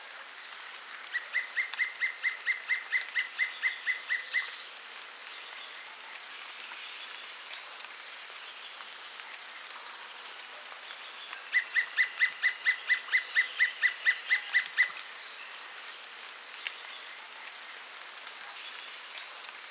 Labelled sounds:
Northern White-fringed Antwren (Formicivora intermedia)
- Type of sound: song
- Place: Quebrada Madrigal, Cambao, Cundinamarca, Colombia
- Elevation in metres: 220
- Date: 2022-08-06 05:40